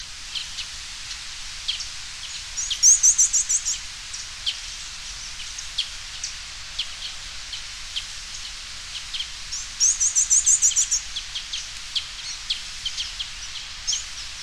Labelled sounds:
Flame-crested Tanager (Loriotus cristatus)
- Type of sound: call
- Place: Ubatuba - Pica Pau area, Sao Paulo, Brazil
- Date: 2004-07-25 10:00
- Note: ID certainty 90%. (Archiv. tape 324 side A track 30 seq. B)